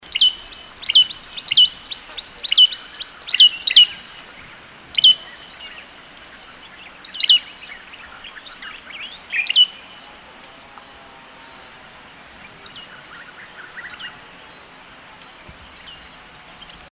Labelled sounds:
Singing Cisticola (Cisticola cantans)
- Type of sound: song
- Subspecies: adamauae
- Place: Mankon Sacred Forest, Mankon, Cameroon
- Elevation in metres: 1300
- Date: 2012-04-03